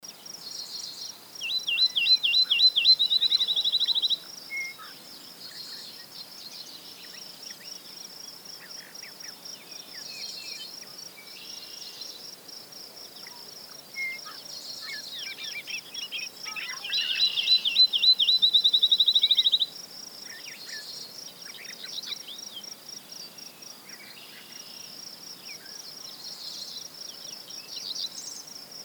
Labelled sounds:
Field Sparrow (Spizella pusilla)
- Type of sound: song
- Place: Midewin Tallgrass Prairie, Will County, Illinois, United States
- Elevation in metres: 190
- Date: 2016-06-18 08:13